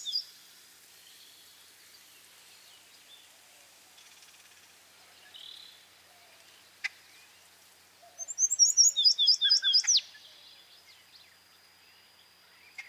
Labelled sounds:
Morelet's Seedeater (Sporophila morelleti)
- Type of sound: song